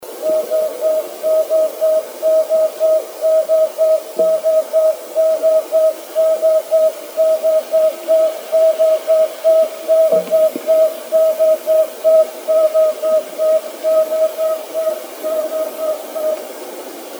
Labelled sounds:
Bare-shanked Screech Owl (Megascops clarkii)
- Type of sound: song
- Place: Copey District, Dota, San José, Costa Rica
- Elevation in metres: 3000
- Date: 2021-01-05 19:30